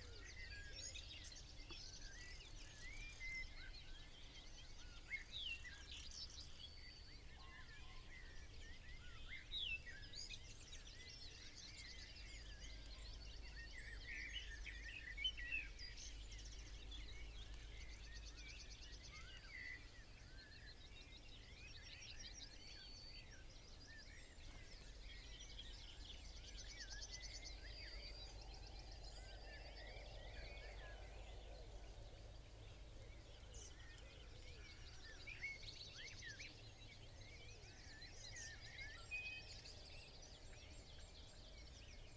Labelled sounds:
Yellowhammer (Emberiza citrinella)